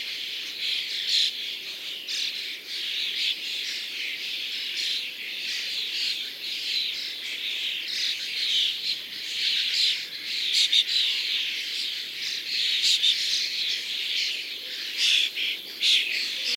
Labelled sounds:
Common Starling (Sturnus vulgaris)